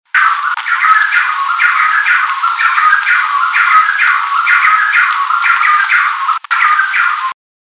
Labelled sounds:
Black-breasted Wood Quail (Odontophorus leucolaemus)
- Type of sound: song
- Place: Monteverde Cloudforest Reserve, Puntarenas, Costa Rica
- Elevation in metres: 1700
- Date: 2002-04-26 00:00